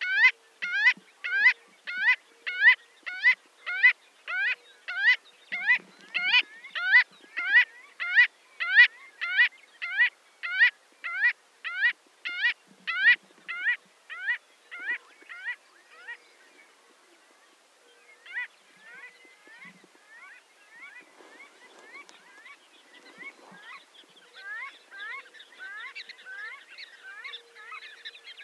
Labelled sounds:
Marbled Godwit (Limosa fedoa)
- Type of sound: display flight